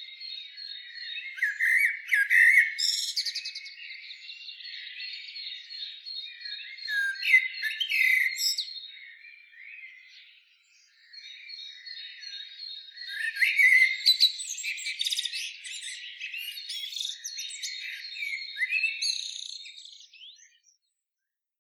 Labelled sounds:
Common Blackbird (Turdus merula)
- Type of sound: song